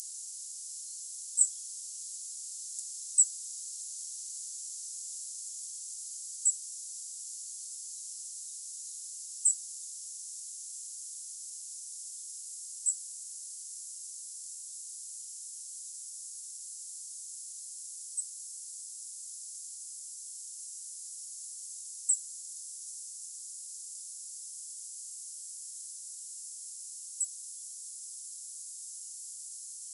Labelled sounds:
Hawfinch (Coccothraustes coccothraustes)
- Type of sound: begging call
- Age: juvenile
- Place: Augsburg, Stadtwald, near Lech km: 49, 6, Germany
- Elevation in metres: 500
- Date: 2014-06-18 11:30